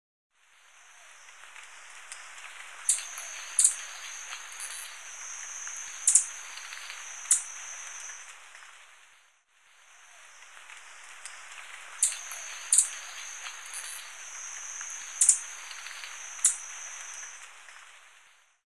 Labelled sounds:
Green-fronted Lancebill (Doryfera ludovicae)
- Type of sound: call
- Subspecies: ludovicae
- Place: Pichincha: Mindo area, Ecuador
- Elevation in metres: 1400
- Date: 1998-03-06